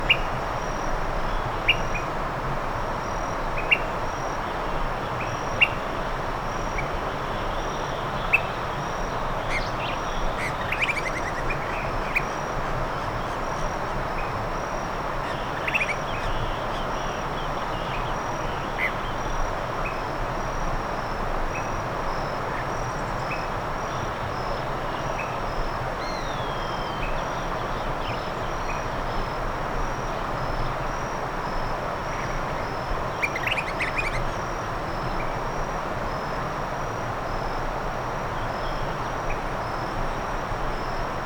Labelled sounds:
Brown-crested Flycatcher (Myiarchus tyrannulus)
- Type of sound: call, song
- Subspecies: cooperi
- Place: Cayo; Mountain Pine Ridge Forest Reserve, San Miguel Line, Belize
- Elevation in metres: 410
- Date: 2016-05-12 06:30
- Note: Upperstory pine near river. Same individual as XC319087. Field Number: BZ2016 JRS 073